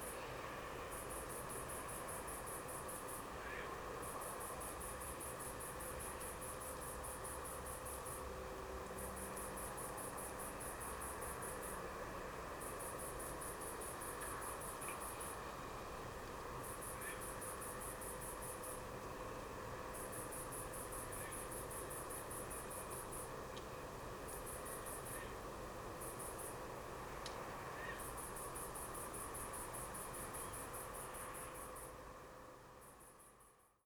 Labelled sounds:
Caspian Tern (Hydroprogne caspia)
- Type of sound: nocturnal flight call